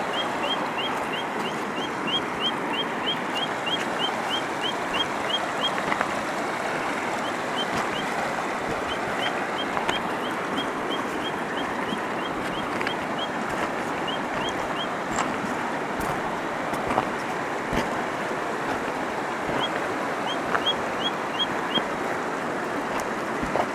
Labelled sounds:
Grey-tailed Tattler (Tringa brevipes)